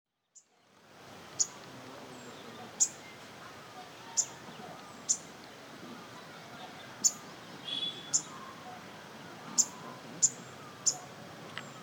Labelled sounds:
Yellow-vented Flowerpecker (Dicaeum chrysorrheum)
- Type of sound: call
- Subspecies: chrysochlore
- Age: adult
- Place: Sepoydhura Tea Garden, Darjeeling, West Bengal, India
- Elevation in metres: 550
- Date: 2021-01-16 07:28